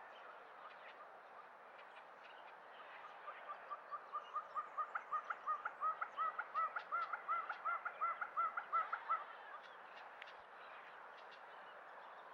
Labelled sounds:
Western Red-billed Hornbill (Tockus kempi)
- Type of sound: song